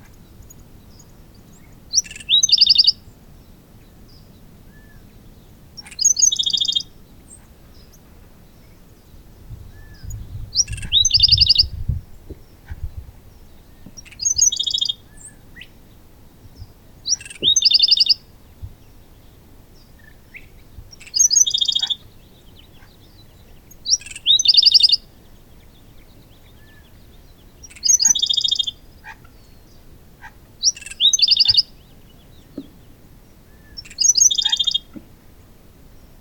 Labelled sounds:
Black-throated Sparrow (Amphispiza bilineata)
- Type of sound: song